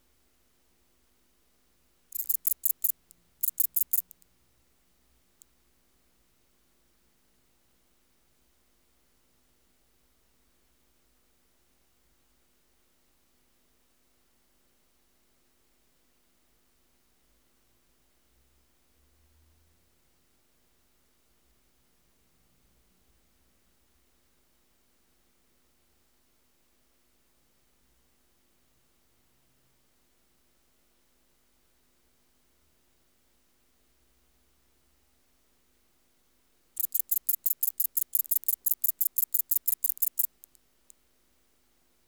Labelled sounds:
Sepia Bush-cricket (Sepiana sepium)
- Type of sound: calling song